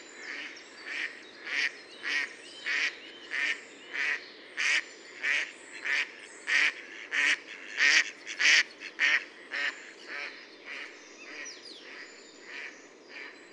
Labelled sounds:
Mallard (Anas platyrhynchos)
- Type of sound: call
- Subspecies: platyrhynchos
- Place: Leipzig, Sachsen, Germany
- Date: 2010-03-21
- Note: M, F